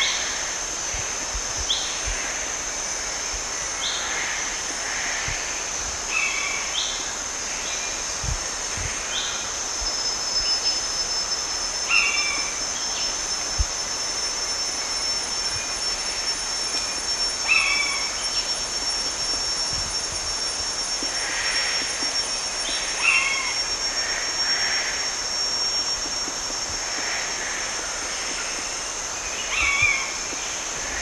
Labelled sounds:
Blue-headed Pitta (Hydrornis baudii)
- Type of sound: call